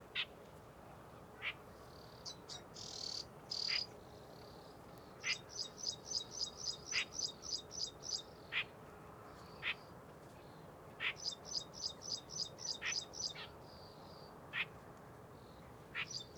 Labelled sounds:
Delicate Prinia (Prinia lepida)
- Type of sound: call, song
- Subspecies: lepida
- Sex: male
- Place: Al Jubail, Jubail, Eastern Province, Saudi Arabia
- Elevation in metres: 0
- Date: 2021-11-19 07:30